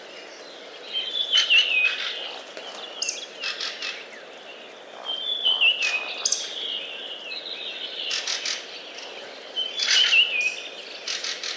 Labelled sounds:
Eurasian Woodcock (Scolopax rusticola)
- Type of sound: flight call
- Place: Hansmyra, Norway
- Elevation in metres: 90
- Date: 2013-05-12 00:30
- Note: Telinga LS-10 PIP stereo Zoom H4n in platform in spruceforest. Filtered 250Hz